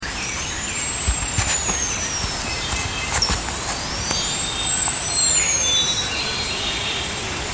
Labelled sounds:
Bumblebee Hummingbird (Selasphorus heloisa)
- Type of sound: song
- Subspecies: heloisa
- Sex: male
- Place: San Pedro Yólox, Oaxaca, Mexico
- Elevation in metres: 2000
- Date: 2017-04-10 14:10